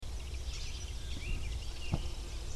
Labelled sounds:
Swainson's Thrush (Catharus ustulatus)
- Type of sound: song
- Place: Wood Buffalo (near Fort McMurray), Division No. 16, Alberta, Canada
- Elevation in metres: 260
- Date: 2013-06-01 05:00